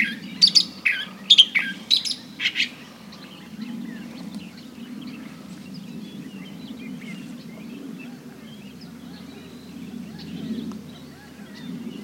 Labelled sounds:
California Thrasher (Toxostoma redivivum)
- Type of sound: song